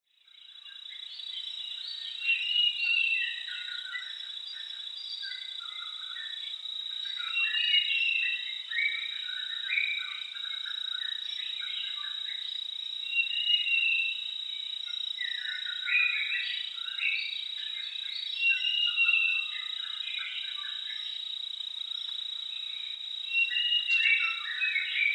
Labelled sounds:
Grey-throated Tit-Flycatcher (Myioparus griseigularis)
- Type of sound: song
- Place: Buhoma, Bwindi Impenetrable Forest, Uganda
- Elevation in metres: 1500
- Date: 2015-03-01 05:52